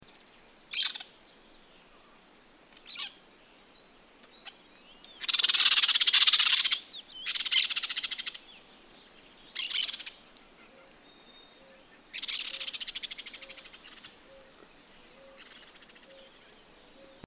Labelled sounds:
Yellow-chevroned Parakeet (Brotogeris chiriri)
- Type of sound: song
- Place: Carolina, Maranhão, Brazil
- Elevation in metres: 280
- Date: 2016-04-16 08:00
- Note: and landed in flight